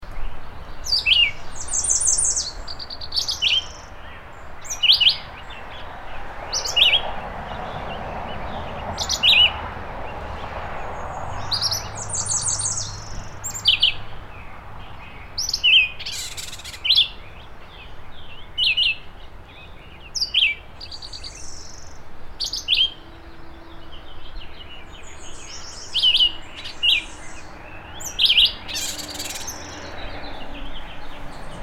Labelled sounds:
Red-eyed Vireo (Vireo olivaceus)
- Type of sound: song
- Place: Mesa Trailhead, Boulder County, Colorado, United States
- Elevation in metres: 1700
- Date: 2014-06-13 07:39
- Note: Natural song by bird singing from shorter cottonwoods near parking area and creek